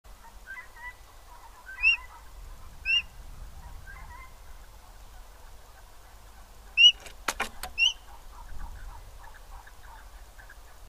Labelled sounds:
Black-winged Kite (Elanus caeruleus)
- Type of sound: call, flight call
- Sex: female, male
- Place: espartinas, sevilla, andalucía, Spain
- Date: 2017-01-20